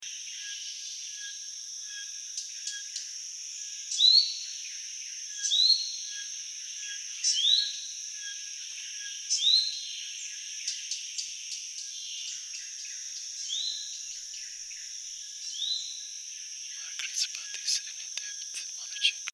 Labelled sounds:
Olive Sunbird (Cyanomitra olivacea)
- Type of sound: call
- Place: Imanda Forest, Mpongwe, Copperbelt Province, Zambia
- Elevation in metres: 1200
- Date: 2020-03-26